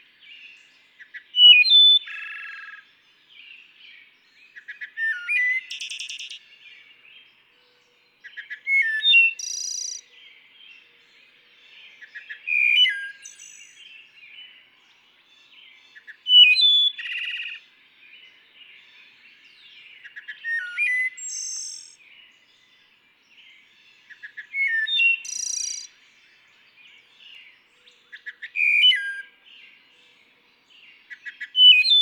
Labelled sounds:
Wood Thrush (Hylocichla mustelina)
- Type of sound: dawn song